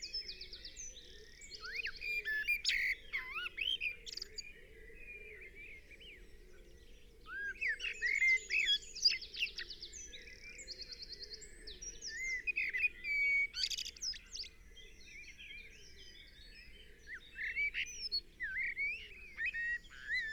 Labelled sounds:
Common Blackbird (Turdus merula)
- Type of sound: song
- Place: Ryedale District (near Helperthorpe), North Yorkshire, England, United Kingdom
- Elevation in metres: 80
- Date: 2015-04-27 04:58